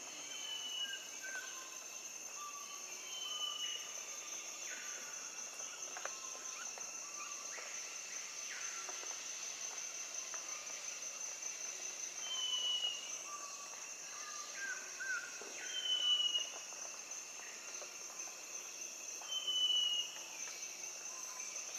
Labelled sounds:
Tawny-crowned Greenlet (Tunchiornis ochraceiceps)
- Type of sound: call
- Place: Floresta Estadual do Antimary - Sena Madureira, Acre, Brazil
- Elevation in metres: 200
- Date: 2017-02-16 10:00
- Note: Recorded in terra firme forest. At the time of recording there was a mixed species flock